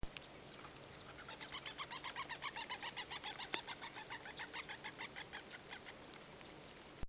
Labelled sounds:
Great Spotted Woodpecker (Dendrocopos major)
- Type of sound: call
- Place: Aberdeenshire, Scotland, United Kingdom
- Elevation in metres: 200
- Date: 2017-08-07 14:00
- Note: From a passive audio recorder in a conifer forest clear fell